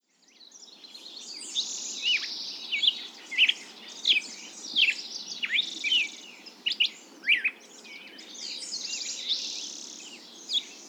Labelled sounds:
Black-headed Grosbeak (Pheucticus melanocephalus)
- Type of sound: song
- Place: Atascadero, Cerro Alto Campground, San Luis Obispo County, California, United States
- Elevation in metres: 300
- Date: 2020-05-14 5:42